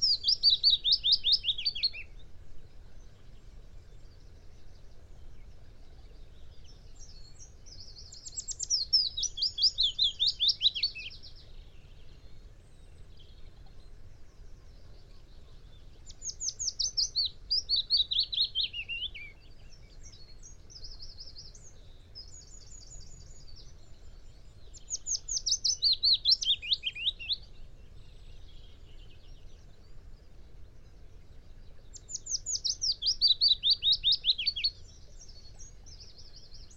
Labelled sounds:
Willow Warbler (Phylloscopus trochilus)
- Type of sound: song